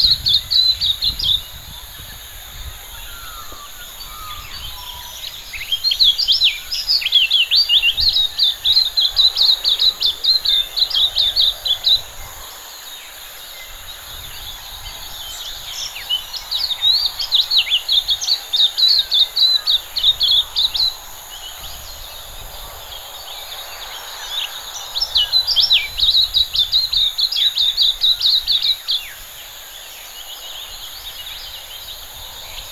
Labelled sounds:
Silvereye (Zosterops lateralis)
- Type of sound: song